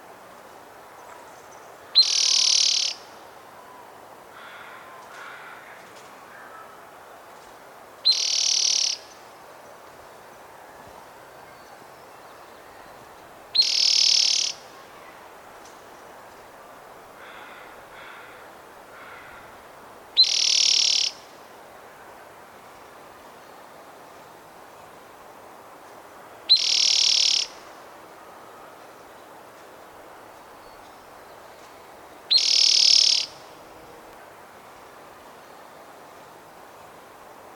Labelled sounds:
Spotted Towhee (Pipilo maculatus)
- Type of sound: song